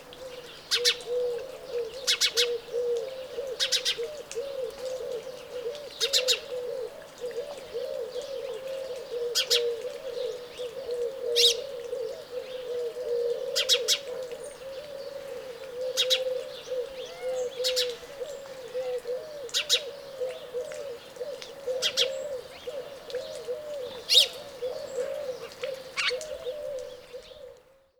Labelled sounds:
Spanish Sparrow (Passer hispaniolensis)
- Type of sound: alarm call
- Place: Ksar Ghilane Oasis, Douz, Kébili, Tunisia
- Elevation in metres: 220
- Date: 2016-02-16 07:00